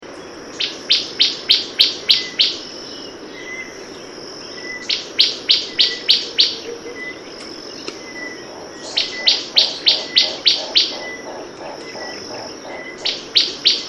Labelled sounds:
Green-backed Camaroptera (Camaroptera brachyura)
- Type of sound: song
- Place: Orbi Gorge, South Africa
- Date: 2006-12-30